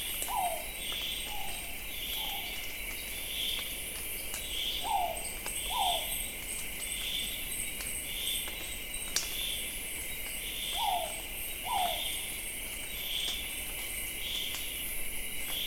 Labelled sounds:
Papuan Boobook (Ninox theomacha)
- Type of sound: song